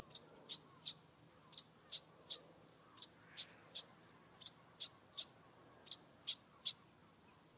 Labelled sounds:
Barbary Partridge (Alectoris barbara)
- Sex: male
- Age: adult
- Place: Isla de Lanzarote (near Nazaret), Las Palmas, Canary Islands, Spain
- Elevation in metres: 200
- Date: 2024-02-13 09:00